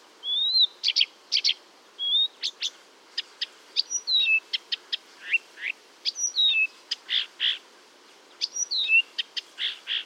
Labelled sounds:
Blyth's Reed Warbler (Acrocephalus dumetorum)